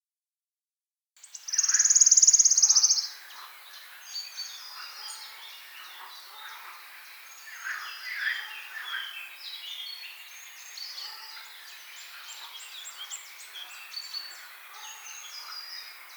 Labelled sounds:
Wood Warbler (Phylloscopus sibilatrix)
- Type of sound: song
- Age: adult
- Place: Zellsee Nordteich, Paterzell, Weilheim-Schongau (near Wessobrunn), Oberbayern, Bayern, Germany
- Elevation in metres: 600
- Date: 2022-05-11 07:38
- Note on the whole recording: sings between water and forest (edge of the Eibenwald) - in the background a mix of voices from water (frogs!) and forest